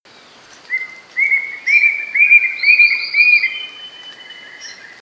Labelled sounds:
Bright-rumped Attila (Attila spadiceus)
- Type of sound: song
- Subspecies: spadiceus
- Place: Araguaína, State of Tocantins Campus UFT, Brazil
- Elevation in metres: 260
- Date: 2019-07-18 6:22